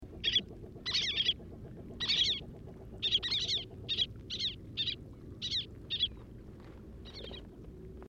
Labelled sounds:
Saunders's Tern (Sternula saundersi)
- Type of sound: call
- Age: adult
- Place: Gayal, Al Bad, Tabuk Province, Saudi Arabia
- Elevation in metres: 0
- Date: 2021-05-31 08:30